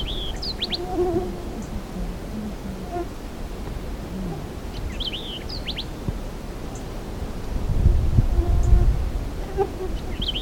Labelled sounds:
White-eyed Vireo (Vireo griseus)
- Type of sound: song